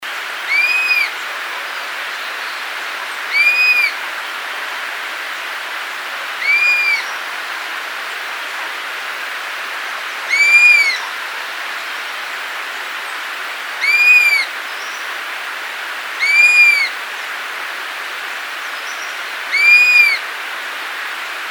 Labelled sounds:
Dusky-capped Flycatcher (Myiarchus tuberculifer)
- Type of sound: call
- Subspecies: nigriceps
- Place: Tandayapa Bird Lodge, Tandayapa Valley, Pichincha, Ecuador
- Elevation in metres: 1750
- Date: 2001-01-18 07:00